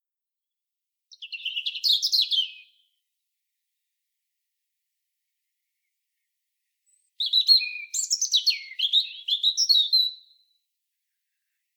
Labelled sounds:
European Robin (Erithacus rubecula)
- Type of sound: song
- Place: Essen-Werden, Ruhrgebiet, Nordrhein-Westfalen, Germany
- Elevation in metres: 100
- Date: 2017-06-15 03:55